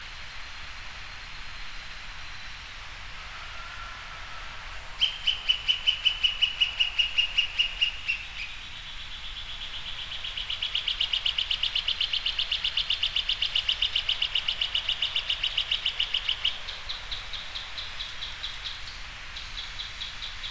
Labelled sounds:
Planalto Woodcreeper (Dendrocolaptes platyrostris)